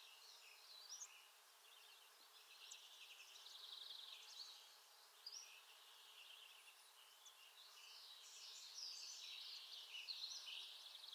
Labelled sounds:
Audubon's Warbler (Setophaga auduboni)
- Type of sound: song